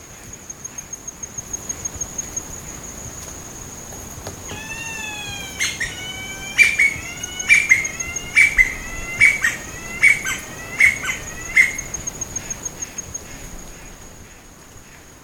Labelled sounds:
Great Rufous Woodcreeper (Xiphocolaptes major)
- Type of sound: song
- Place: Pilcomayo, Formosa, Argentina
- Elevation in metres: 80
- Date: 2018-04-17 17:00